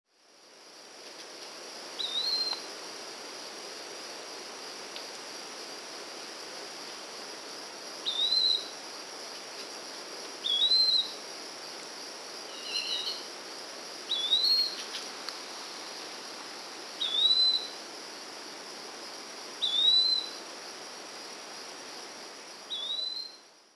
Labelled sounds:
Eastern Wood Pewee (Contopus virens)
- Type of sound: call
- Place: Cerro La Potenciana Puriscal, San José, Costa Rica
- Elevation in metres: 1500
- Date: 2015-10-22 14:15